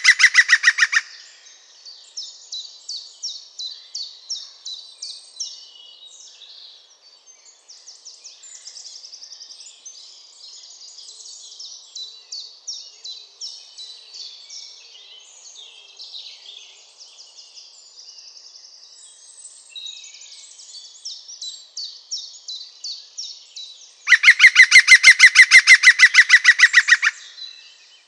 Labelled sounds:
European Green Woodpecker (Picus viridis)
- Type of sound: song